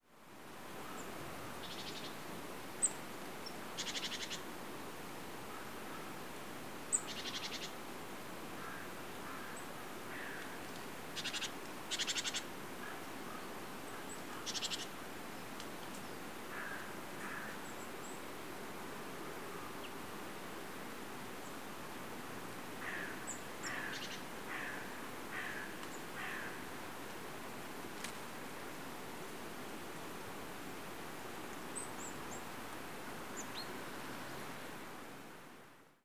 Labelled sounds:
Great Tit (Parus major)
- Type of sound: alarm call, call
- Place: Gemeinde Schlins (near Schlins), Feldkirch, Vorarlberg, Austria
- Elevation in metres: 550
- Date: 2021-12-17 13:00
- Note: ZOOM H4n pro (+Windshield) hidden on the ground, garden, forest edge